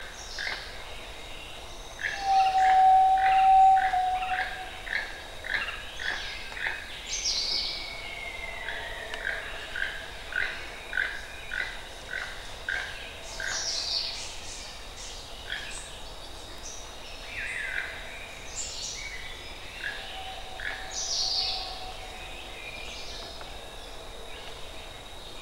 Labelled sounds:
Slaty-breasted Tinamou (Crypturellus boucardi)
- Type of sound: ID certainty 100%. (Archiv. tape 164 side A track 30 seq. A)